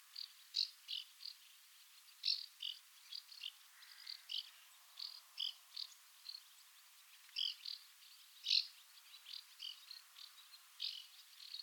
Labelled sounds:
Common House Martin (Delichon urbicum)
- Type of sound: song
- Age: adult
- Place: Ireland, Cork, County Cork
- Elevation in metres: 160
- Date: 2020-08-10 21:00